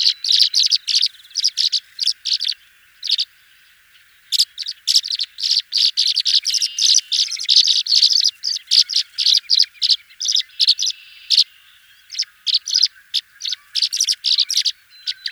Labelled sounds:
Tree Swallow (Tachycineta bicolor)
- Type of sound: song